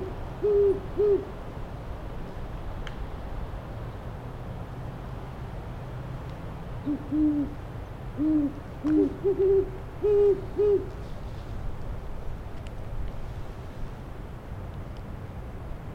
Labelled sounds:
Great Horned Owl (Bubo virginianus)
- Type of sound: song